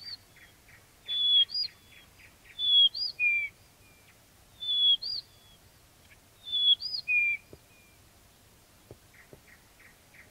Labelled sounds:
Blyth's Reed Warbler (Acrocephalus dumetorum)